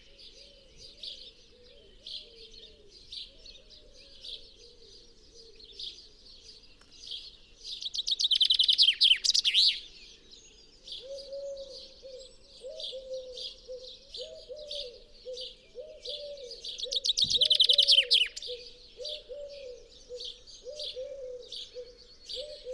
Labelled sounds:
Common Chaffinch (Fringilla coelebs)
- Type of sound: song